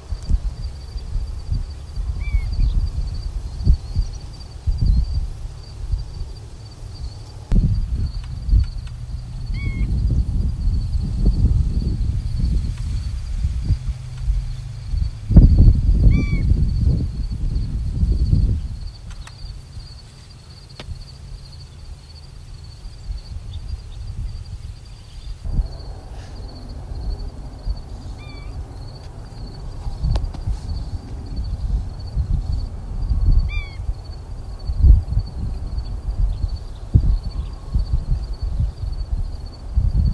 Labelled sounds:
Willet (Tringa semipalmata)
- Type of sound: call